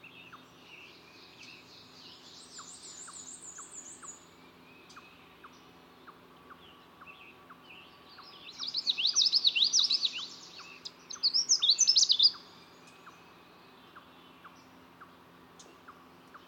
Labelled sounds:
Canada Warbler (Cardellina canadensis)
- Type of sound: song